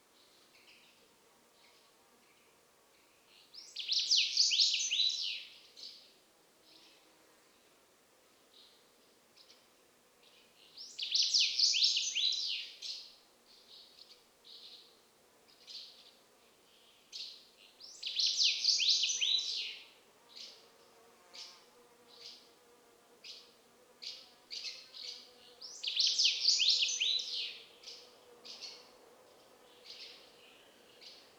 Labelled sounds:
House Bunting (Emberiza sahari)
- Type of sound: song